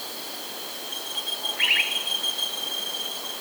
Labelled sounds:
Upland Sandpiper (Bartramia longicauda)
- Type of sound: nocturnal flight call
- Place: Campo Mourão, Paraná, Brazil
- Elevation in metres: 650
- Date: 2022-10-07 04:30